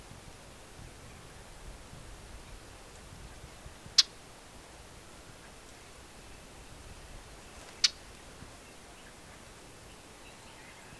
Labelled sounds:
Eastern Orphean Warbler (Curruca crassirostris)
- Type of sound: call
- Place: Balachod Nani, Kutch, Gujarat, India
- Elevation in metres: 130
- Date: 2012-02-20 18:30
- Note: One in canopy ,on low slope with open acacia forest